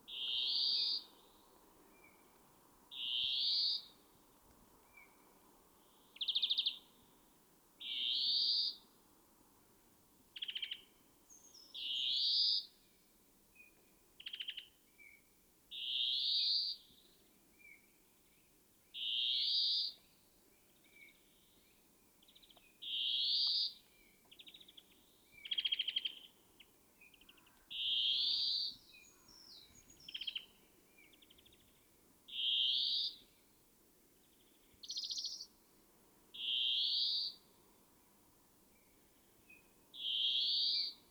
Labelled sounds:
European Greenfinch (Chloris chloris)
- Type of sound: song